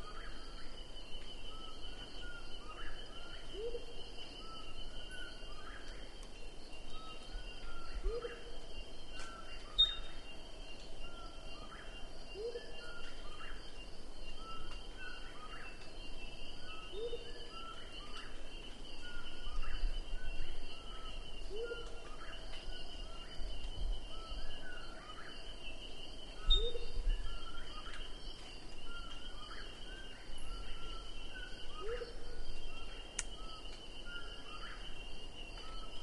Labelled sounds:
Amazonian Motmot (Momotus momota)
- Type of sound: song